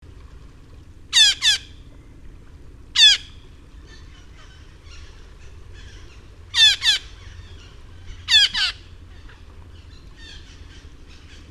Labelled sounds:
Red-breasted Parakeet (Psittacula alexandri)
- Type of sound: call
- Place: Havelock Island, Andamans, India
- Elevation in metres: 0
- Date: 2006-12-22 16:40